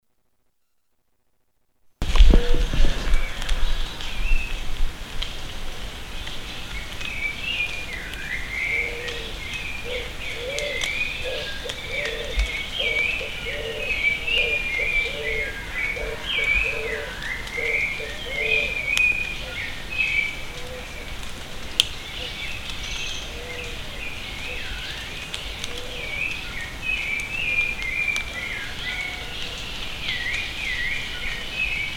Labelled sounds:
Rufous-bellied Thrush (Turdus rufiventris)
- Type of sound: song
- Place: Arroyo de Los Patos, San Alberto, Córdoba, Argentina
- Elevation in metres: 900
- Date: 2004-12-21 08:30
- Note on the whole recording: Some parrots calling in the background